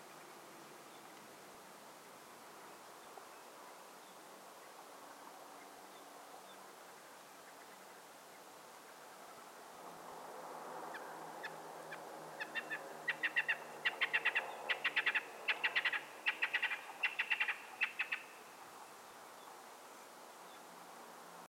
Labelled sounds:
Philby's Partridge (Alectoris philbyi)
- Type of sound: song